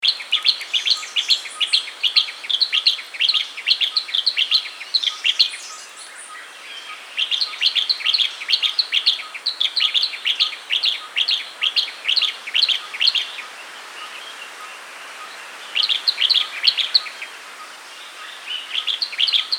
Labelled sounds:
Brown-headed Apalis (Apalis alticola)
- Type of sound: song
- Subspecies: alticola
- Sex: male
- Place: Malawi, Nyika NP, Acacia stand, Northern Region
- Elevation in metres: 1900
- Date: 2015-11-30 09:14